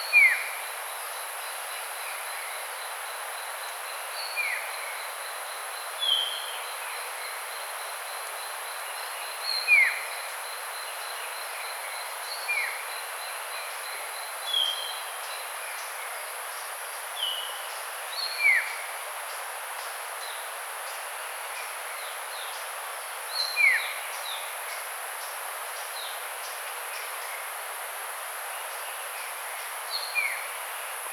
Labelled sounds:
Waller's Starling (Onychognathus walleri)
- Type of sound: song